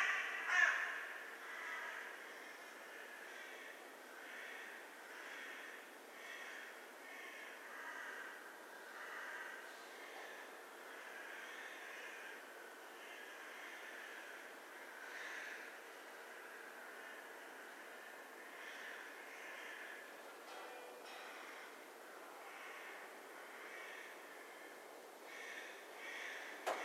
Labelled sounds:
Hooded Crow (Corvus cornix)